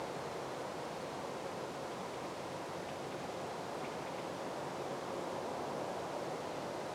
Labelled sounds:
Common Quail (Coturnix coturnix)
- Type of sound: flight call
- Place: Amersfoort, Amersfoort, Utrecht, Netherlands
- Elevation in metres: 20
- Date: 2019-06-13 01:55